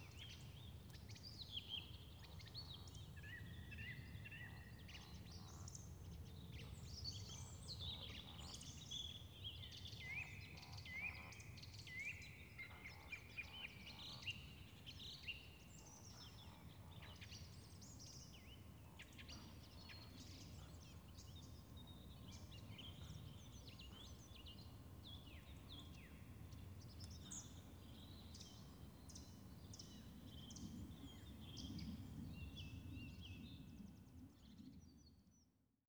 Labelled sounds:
Eurasian Woodcock (Scolopax rusticola)
- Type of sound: song